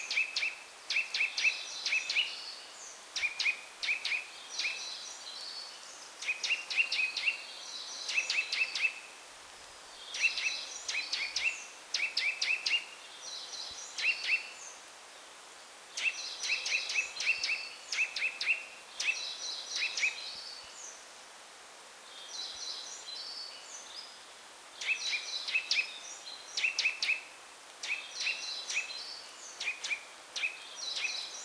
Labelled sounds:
Eurasian Nuthatch (Sitta europaea)